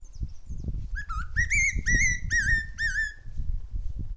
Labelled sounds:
Spotted Laughingthrush (Ianthocincla ocellata)
- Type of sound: song
- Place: Near Hanuman Temple, Thamri Kund Trail starting point, Munsyari, India
- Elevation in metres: 2700
- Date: 2020-03-11 06:39